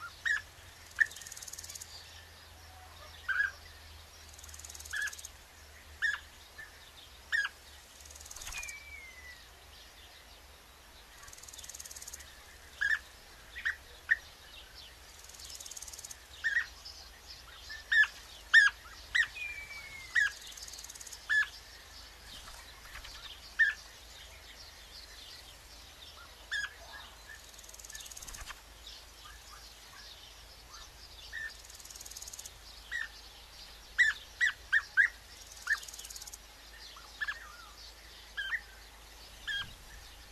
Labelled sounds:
European Bee-eater (Merops apiaster)